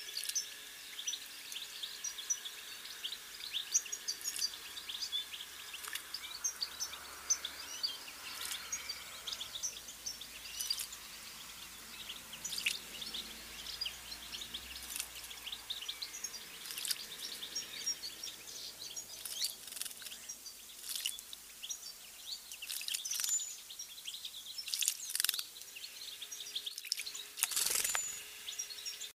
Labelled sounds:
European Goldfinch (Carduelis carduelis)